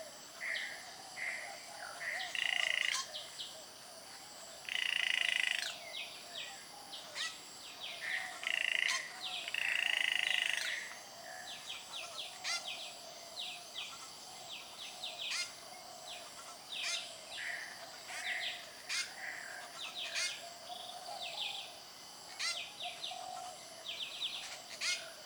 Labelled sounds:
Racket-tailed Treepie (Crypsirina temia)
- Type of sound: call